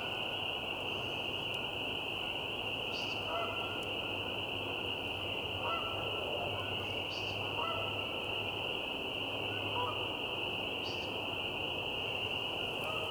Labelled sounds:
American Woodcock (Scolopax minor)